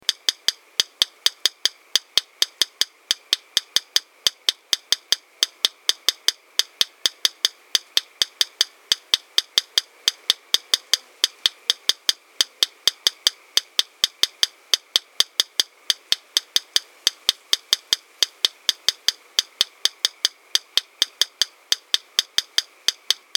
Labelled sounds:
Yellow Rail (Coturnicops noveboracensis)
- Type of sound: song
- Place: McGregor Marsh, Aitkin Co., Minnesota, United States
- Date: 2007-06-12 23:30